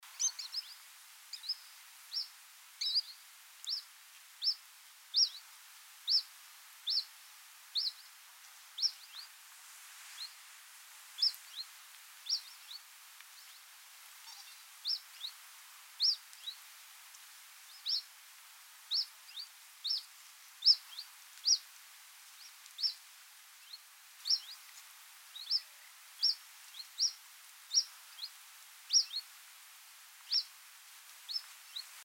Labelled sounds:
Common Chiffchaff (Phylloscopus collybita)
- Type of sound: call
- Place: Área Metropolitana de Sevilla (near La Puebla del Río), Sevilla, Andalucía, Spain
- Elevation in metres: 0
- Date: 2014-02-19 16:00
- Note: Exact location unknown, but in fairly natural looking swamp on eastern side of Guadalquivir. Bunch of common and Siberian chiffchaffs feeding alongside reedbeds. I originally uploaded this recording as Siberian chiffchaff P.c. tristis, but according to Magnus Robb, whom I sent the recording, common chiffchaff cannot be excluded. It is definitely not Iberian chiffchaff P. ibericus. Because tristis is really rare in Spain, I have removed the subspecific name tristis